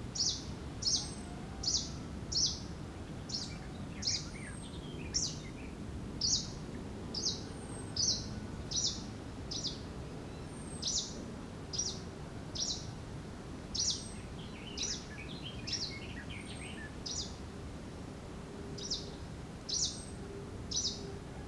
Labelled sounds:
Greenish Warbler (Phylloscopus trochiloides)
- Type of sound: call